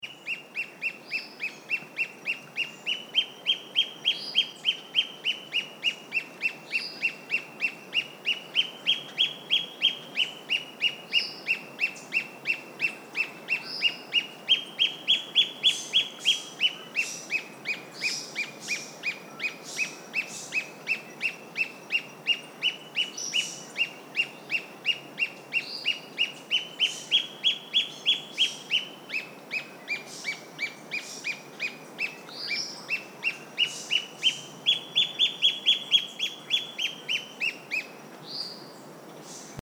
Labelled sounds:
Lesser Woodcreeper (Xiphorhynchus fuscus)
- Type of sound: song
- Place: Reserva Biológica do Tinguá, Nova Iguaçu, RJ, Brazil
- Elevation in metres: 400
- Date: 2020-10-23 10:00
- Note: Spontaneous song